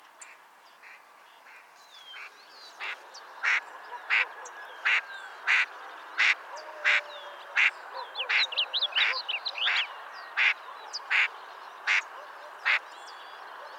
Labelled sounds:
Mexican Duck (Anas diazi)
- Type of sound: flight call
- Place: Parque Estatal Sierra Morelos, Toluca de Lerdo, Toluca, Estado de México, Mexico
- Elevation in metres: 2700
- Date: 2021-08-19 07:30